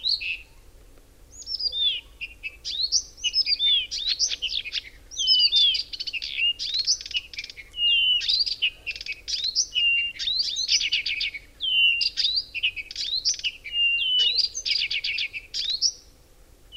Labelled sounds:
Blyth's Reed Warbler (Acrocephalus dumetorum)